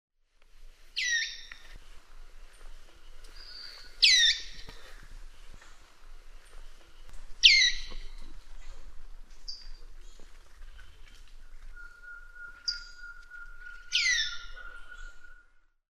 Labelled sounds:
Ruddy Woodcreeper (Dendrocincla homochroa)
- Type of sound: call
- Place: PN Tikal, Petén, Guatemala
- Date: 2024-02-19 12:00